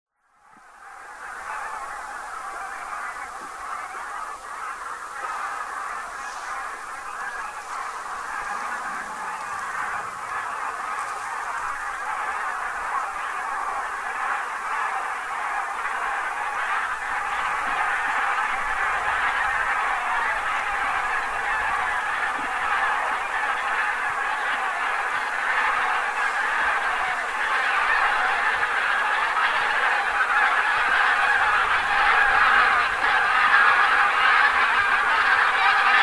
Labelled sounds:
Tundra Bean Goose (Anser serrirostris)
- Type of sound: flight call
- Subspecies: serrirostris
- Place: Beidagang, Tianjin, China
- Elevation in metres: 0
- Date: 2019-02-02 10:00